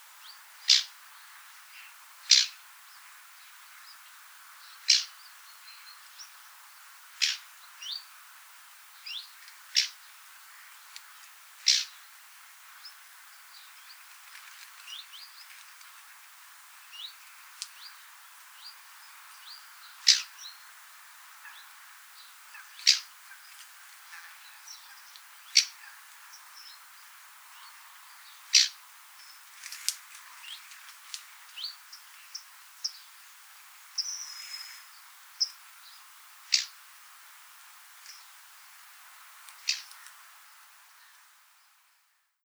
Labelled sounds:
Eurasian Reed Warbler (Acrocephalus scirpaceus)
- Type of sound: alarm call